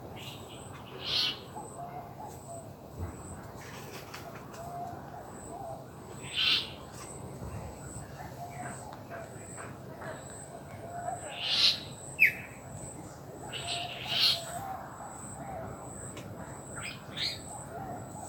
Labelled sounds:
Shining Flycatcher (Myiagra alecto)
- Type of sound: call
- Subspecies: melvillensis
- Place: Nightcliff, Darwin Municipality, Northern Territory, Australia
- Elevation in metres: 10
- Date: 2023-01-25 18:49